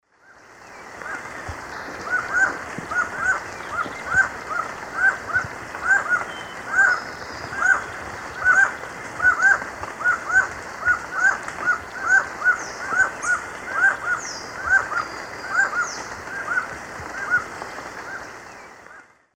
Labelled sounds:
Chestnut-tipped Toucanet (Aulacorhynchus derbianus)
- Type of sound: song
- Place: Napo: Guagua Sumaco, Ecuador
- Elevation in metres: 1135